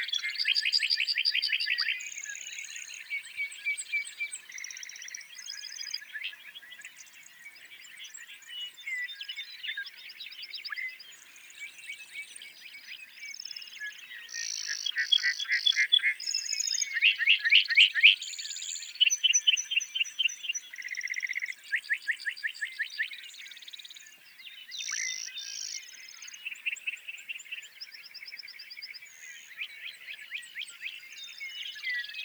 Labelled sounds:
Lark Bunting (Calamospiza melanocorys)